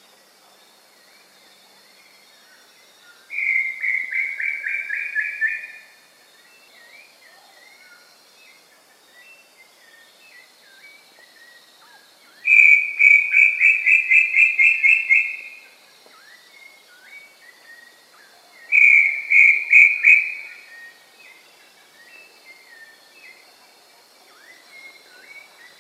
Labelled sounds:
Brown Tinamou (Crypturellus obsoletus)
- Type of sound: song